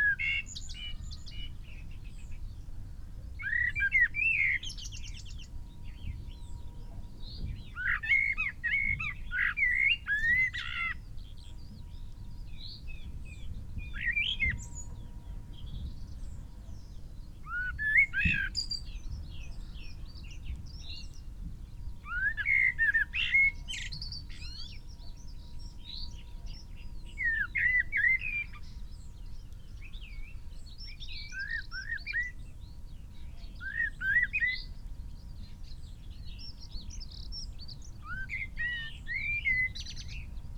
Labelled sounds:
Common Blackbird (Turdus merula)
- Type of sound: song